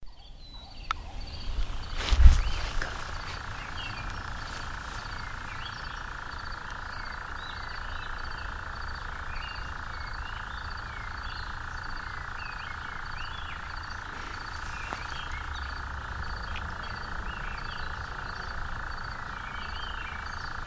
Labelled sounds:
Rufous-cheeked Nightjar (Caprimulgus rufigena)
- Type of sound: call
- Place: Cradock, Stormberg District, Eastern Cape, South Africa
- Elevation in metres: 1300
- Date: 2014-11-29 04:30